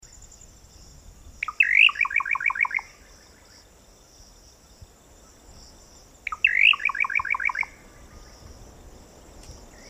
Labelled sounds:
Little Nightjar (Setopagis parvula)
- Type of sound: song
- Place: Sento Sé, Brazil
- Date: 2010-12-19 18:37